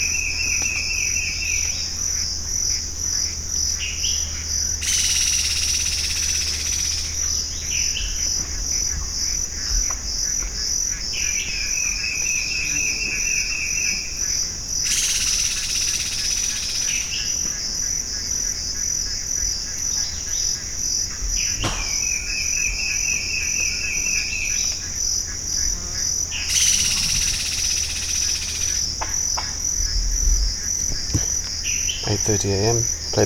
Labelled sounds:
Sooty Antbird (Percnostola fortis)
- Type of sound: ? song
- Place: Peru
- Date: 2008-11-11